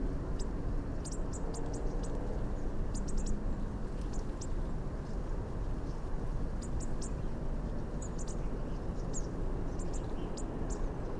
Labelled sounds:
American Bushtit (Psaltriparus minimus)
- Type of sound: call
- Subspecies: personatus
- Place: Mx, Distrito Federal, Xochimilco, Mexico
- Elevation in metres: 2200
- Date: 2015-11-14 09:30